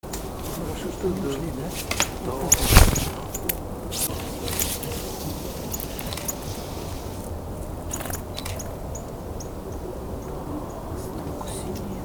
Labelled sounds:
Eurasian Nuthatch (Sitta europaea)
- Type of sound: call
- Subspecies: asiatica
- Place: Cheboksary, Zvenigovsky District, Mari El Republic, Russian Federation
- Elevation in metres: 60
- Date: 2014-03-02 13:00